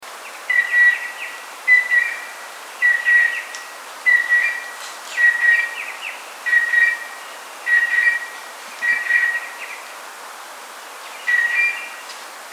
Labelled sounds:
Chestnut-winged Cuckoo (Clamator coromandus)
- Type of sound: song
- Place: near Jianning Sanming, Fujian China, China
- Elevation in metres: 900
- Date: 2016-05-09 16:00